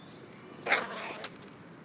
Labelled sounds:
Carrion Crow (Corvus corone)
- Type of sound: alarm call, call
- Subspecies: corone
- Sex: male
- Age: adult
- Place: Jardin des Plantes, Paris, Paris, Île-de-France, France
- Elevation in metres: 40
- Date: 2019-12-14 16:30
- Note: G167 (1cy youngster from Rei and Shun's 'nursery') getting kicked by Rei (nesting male) after trying to beg. Distance: <1m Equipment: Tascam DR-100mkIII + Sennheiser ME66/K6 + Rycote Super Softie Edits: none